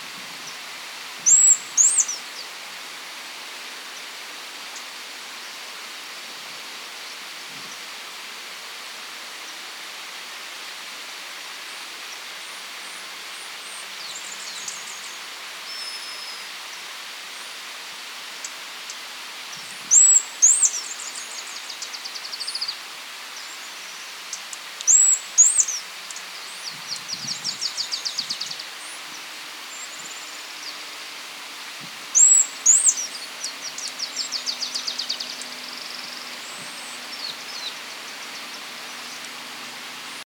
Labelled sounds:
Tawny-rumped Tyrannulet (Phyllomyias uropygialis)